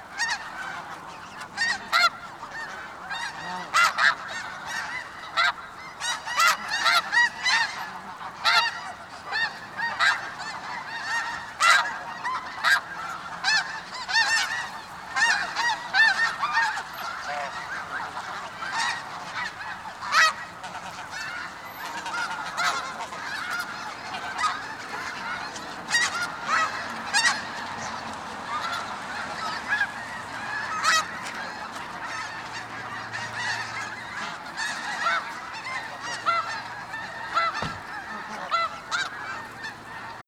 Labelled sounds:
Snow Goose (Anser caerulescens)
- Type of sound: call